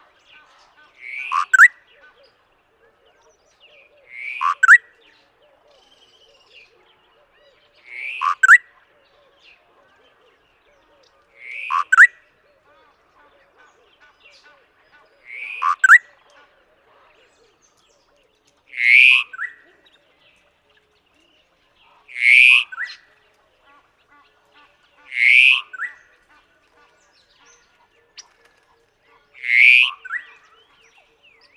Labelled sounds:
Slate-colored Boubou (Laniarius funebris)